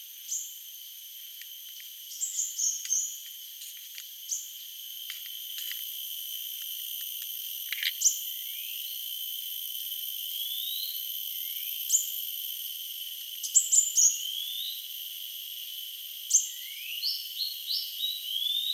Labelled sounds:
Crimson Sunbird (Aethopyga siparaja)
- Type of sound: call
- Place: West Coast Park, Singapore
- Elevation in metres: 10
- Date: 2020-04-02 11:16